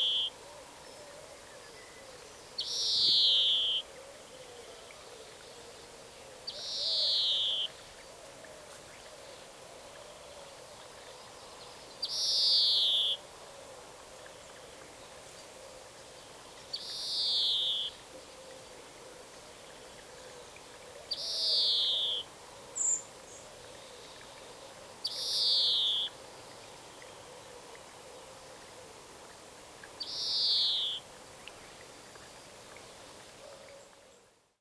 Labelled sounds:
European Greenfinch (Chloris chloris)
- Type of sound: song